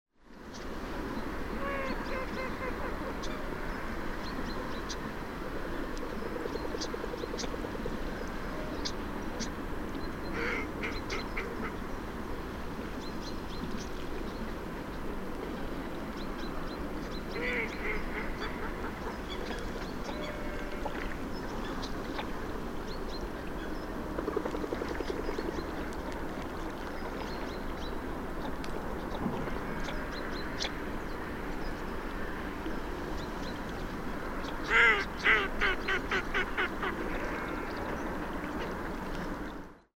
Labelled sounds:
Northern Shoveler (Spatula clypeata)
- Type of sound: call
- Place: Réserve Naturelle Du Haut Geer (near Geer), Liège, Wallonie, Belgium
- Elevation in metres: 130
- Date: 2021-01-22 15:00